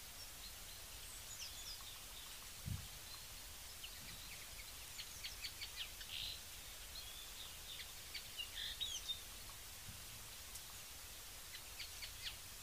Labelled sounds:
Common Linnet (Linaria cannabina)